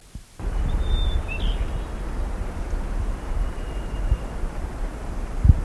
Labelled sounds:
Chestnut-bellied Rock Thrush (Monticola rufiventris)
- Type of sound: song
- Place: Doi Inthanon, Thailand
- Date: 1996-05-26
- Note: Previously published on AVoCet as AV5306. Certainty: 100%. ID determined by: seen. GPS: rough estimate; GeoHack. just one phrase